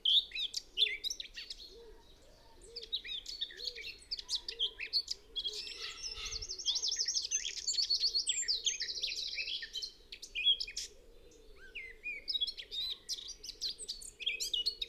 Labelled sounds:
Eurasian Blackcap (Sylvia atricapilla)
- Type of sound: song